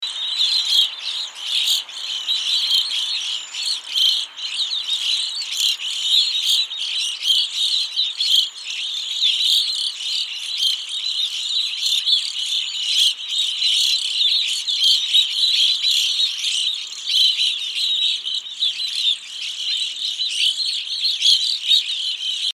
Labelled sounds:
Evening Grosbeak (Hesperiphona vespertina)
- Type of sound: call
- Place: Colorado (near Salida), Chaffee County, Colorado, United States
- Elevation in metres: 2200
- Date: 2015-04-20 11:20
- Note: flock of about 100 near feeders